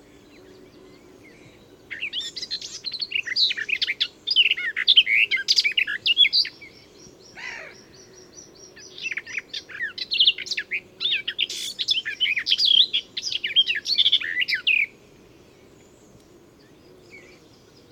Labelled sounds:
Garden Warbler (Sylvia borin)
- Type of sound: song